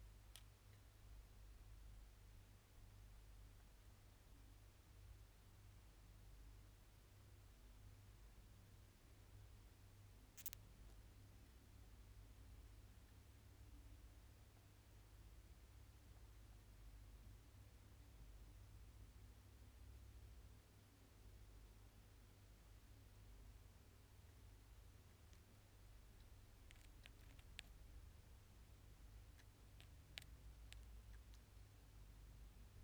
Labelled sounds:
Calabrian Speckled Bush-cricket (Leptophyes calabra)
- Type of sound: calling song